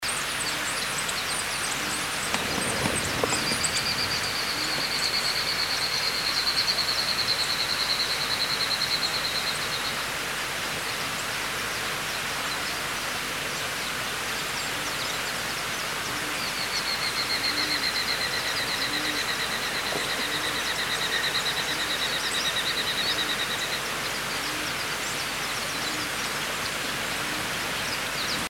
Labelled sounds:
Paramillo Tapaculo (Scytalopus canus)
- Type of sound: song
- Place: Antioquia: Páramo de Frontino camp 1, Colombia
- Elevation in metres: 3300
- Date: 2004-08-11 6:25
- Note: Tape ref. B 287-291